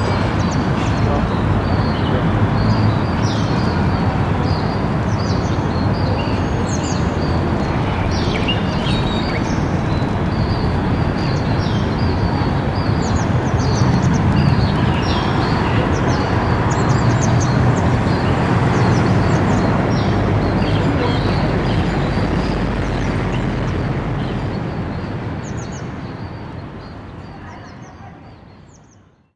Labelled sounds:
Grey Wagtail (Motacilla cinerea)
- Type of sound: call